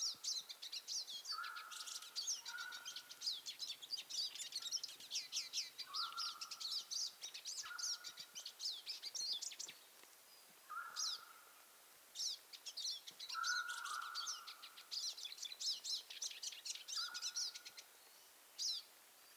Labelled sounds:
Pine Siskin (Spinus pinus)